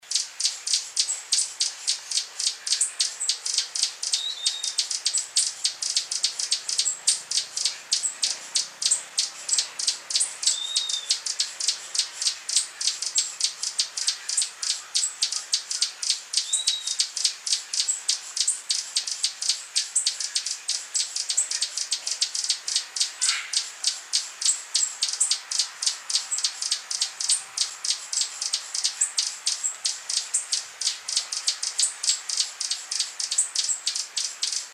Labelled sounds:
Swallow-tailed Hummingbird (Eupetomena macroura)
- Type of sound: alarm call
- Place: Guacuri, Itupeva, São Paulo, Brazil
- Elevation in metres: 800
- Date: 2021-03-22 11:31
- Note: DCB 833-4a, alarm calls emitted due to the presence of Accipiter striatus, wich was feeding on a Columbina talpacoti nearby